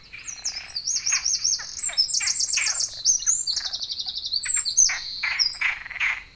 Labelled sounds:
Eurasian Wren (Troglodytes troglodytes)
- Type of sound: song
- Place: Santiago (near Tavira), Tavira, Faro, Portugal
- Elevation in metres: 10
- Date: 2019-04-02 18:58